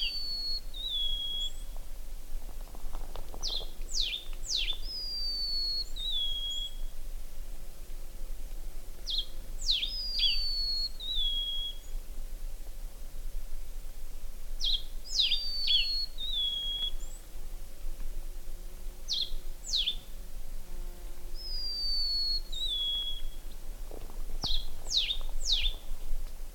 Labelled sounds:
Buff-breasted Mountain Tanager (Dubusia taeniata)